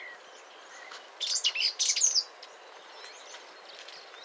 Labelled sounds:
Moltoni's Warbler (Curruca subalpina)
- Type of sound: song
- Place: Ersa, Haute-Corse, Corsica, France
- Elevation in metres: 0
- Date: 2019-04-15 07:00